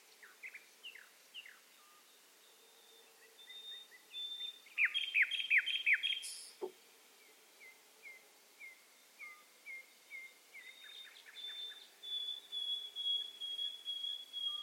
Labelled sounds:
Common Nightingale (Luscinia megarhynchos)
- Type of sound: song